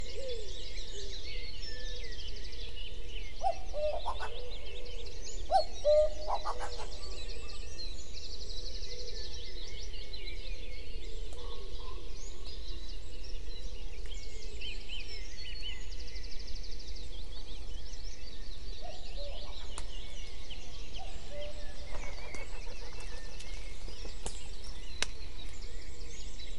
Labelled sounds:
Common Cuckoo (Cuculus canorus)
- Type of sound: call, song
- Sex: male
- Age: adult
- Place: Bishops Wood, near Chipnall, Shropshire/Staffordshire, England, United Kingdom
- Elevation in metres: 140
- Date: 2021-05-18 05:30
- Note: Male calls and partial song